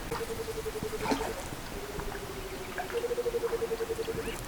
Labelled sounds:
White-browed Coucal (Centropus superciliosus)
- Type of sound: call
- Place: Kilombero river (sailing on the river), near Ifakara bridge, Ulanga, Morogoro Region, Tanzania
- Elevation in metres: 245
- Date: 2019-06-29 11:55